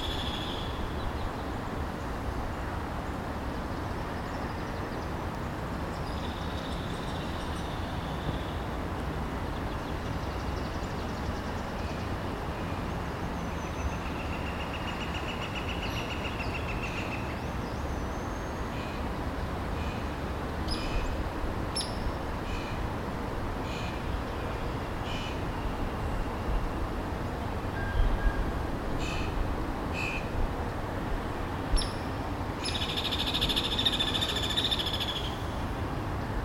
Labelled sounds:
Hairy Woodpecker (Leuconotopicus villosus)
- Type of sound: song